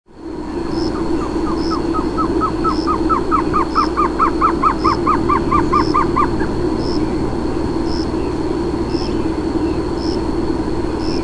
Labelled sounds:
Blue-crowned Trogon (Trogon curucui)
- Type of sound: song
- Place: Below San Juan del Oro, Puno, Peru
- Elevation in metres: 1260
- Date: 2011-05-25 7:50